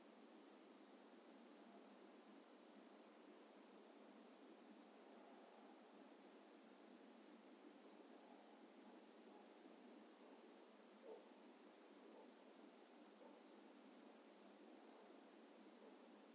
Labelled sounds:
Common Blackbird (Turdus merula)
- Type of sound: call